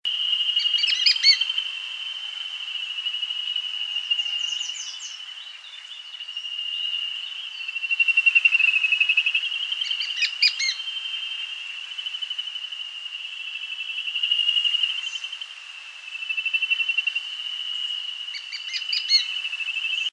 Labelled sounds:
Rusty-headed Spinetail (Synallaxis fuscorufa)
- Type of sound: song
- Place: Santa Marta, Magdalena, Colombia
- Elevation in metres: 1900
- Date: 1997-07-11 00:00